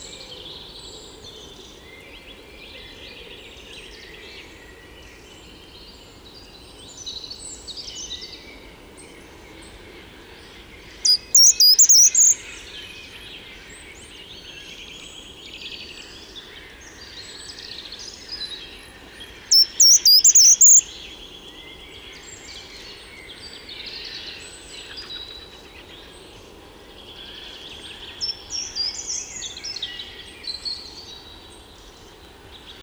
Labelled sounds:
Short-toed Treecreeper (Certhia brachydactyla)
- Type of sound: song